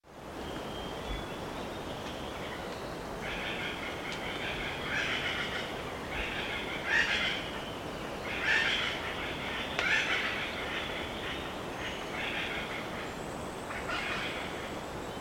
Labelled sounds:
Acorn Woodpecker (Melanerpes formicivorus)
- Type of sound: call
- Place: Huila, San Agustín, Reserva Los Yalcones, Cerca a la casa de la Reserva, Colombia
- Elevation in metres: 2500
- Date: 2004-08-18